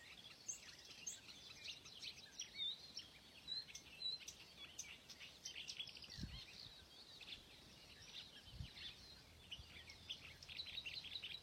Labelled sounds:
Marsh Warbler (Acrocephalus palustris)
- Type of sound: song